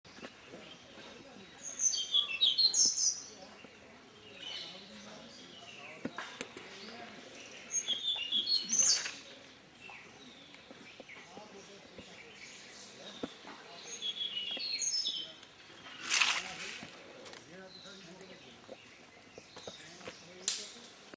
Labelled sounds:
Tickell's Blue Flycatcher (Cyornis tickelliae)
- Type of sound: song
- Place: gujarat, India
- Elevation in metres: 20
- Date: 2010-12-22